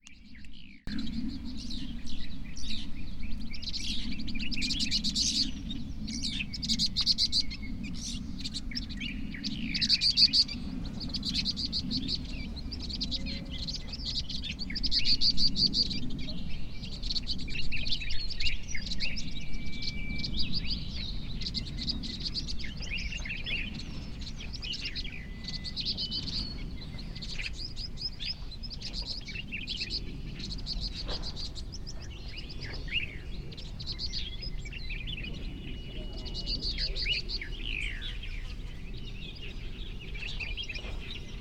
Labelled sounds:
Vinous-throated Parrotbill (Sinosuthora webbiana)
- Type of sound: call
- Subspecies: suffusa
- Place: Dongzhai Nature Reserve, Henan Province, China
- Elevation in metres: 180
- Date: 2017-04-30 16:30
- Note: Calls from a pair in low scrub at a field edge